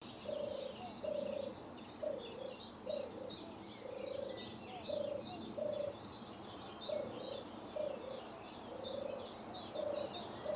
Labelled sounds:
European Turtle Dove (Streptopelia turtur)
- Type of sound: song
- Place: Vallée du Lude (near Carolles), Manche, Normandie, France
- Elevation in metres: 40
- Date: 2022-05-11 07:00